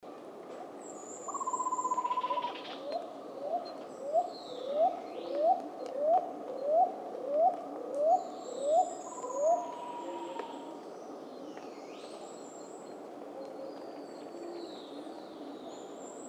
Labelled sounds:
Little Cuckoo-Dove (Macropygia ruficeps)
- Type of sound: song
- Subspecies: ruficeps
- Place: Mt Ijen access road, Kabupaten Banyuwangi, Jawa Timur, Indonesia
- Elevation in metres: 1800
- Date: 2019-02-20 06:56